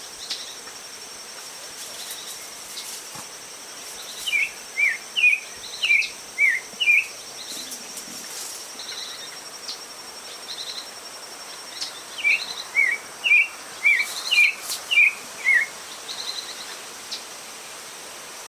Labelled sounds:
Red-crowned Ant Tanager (Habia rubica)